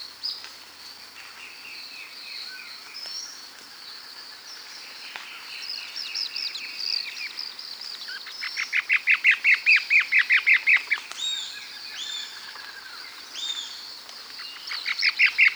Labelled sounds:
Silvery-flanked Antwren (Myrmotherula luctuosa)
- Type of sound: song